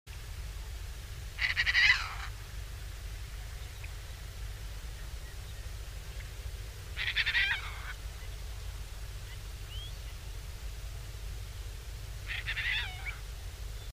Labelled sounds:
Caspian Tern (Hydroprogne caspia)
- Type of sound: flight call
- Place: salinas de bonanza, sanlúcar de barrameda, cádiz, andalucía, Spain
- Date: 2016-08-07